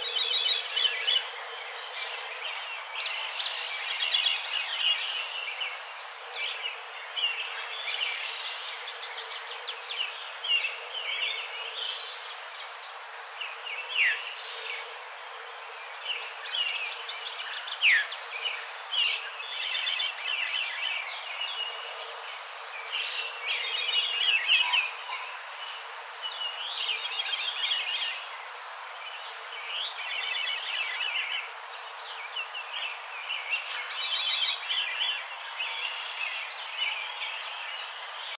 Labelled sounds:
Veery (Catharus fuscescens)